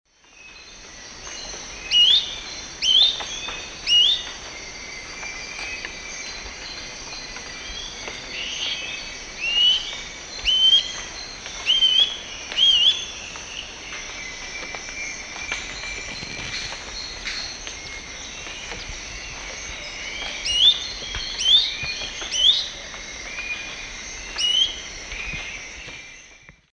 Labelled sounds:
Grey-crowned Flatbill (Tolmomyias poliocephalus)
- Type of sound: song
- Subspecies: poliocephalus
- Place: Sucumbíos: 'Sacha Lodge', n bank Río Napo, Ecuador
- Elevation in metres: 220